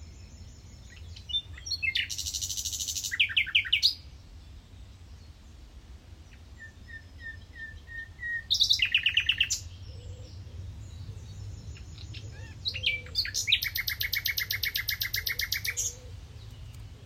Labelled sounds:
Common Nightingale (Luscinia megarhynchos)
- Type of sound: song